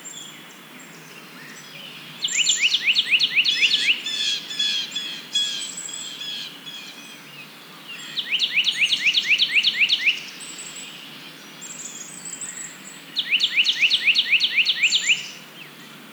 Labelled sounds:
Carolina Wren (Thryothorus ludovicianus)
- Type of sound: song